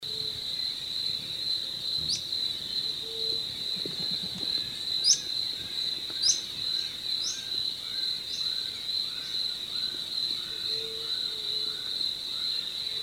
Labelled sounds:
Green Hermit (Phaethornis guy)
- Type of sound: flight call
- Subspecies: apicalis
- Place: Zamora-Chinchipe: between Chito and Laurel, Ecuador
- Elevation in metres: 1340
- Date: 2004-02-13 06:33